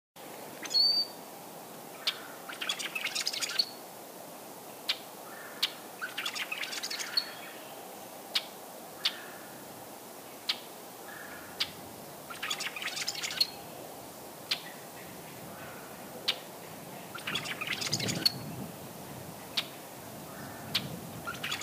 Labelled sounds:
Rusty Blackbird (Euphagus carolinus)
- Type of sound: call, song
- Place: Hannaford Woods Forest Preserve, Kane County, Illinois, United States
- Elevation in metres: 220
- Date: 2016-04-09 09:40